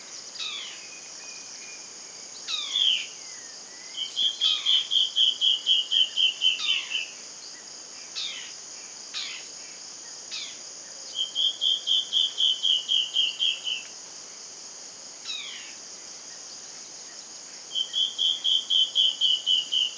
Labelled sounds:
Black-faced Antbird (Myrmoborus myotherinus)
- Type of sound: call, song
- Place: Cerrito Verde, Mitú, Vaupés, Colombia
- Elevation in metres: 200
- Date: 2023-03-05 05:57